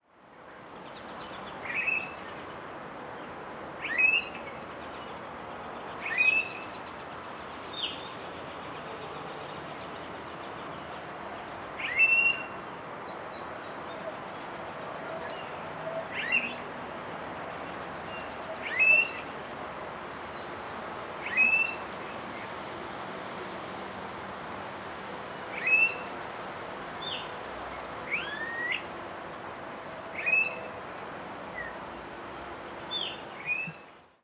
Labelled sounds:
Smooth-billed Ani (Crotophaga ani)
- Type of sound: call
- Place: Jardin Botanico Santa Cruz, Bolivia
- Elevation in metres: 400
- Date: 2015-09-10 11:30